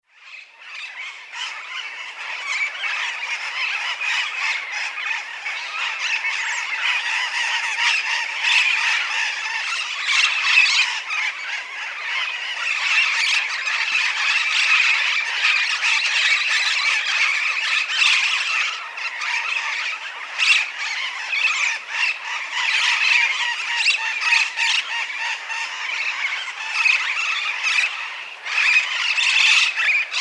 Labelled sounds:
Slender-billed Parakeet (Enicognathus leptorhynchus)
- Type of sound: song
- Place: Lago Puyehue, X Region, Chile
- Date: 1999-11-10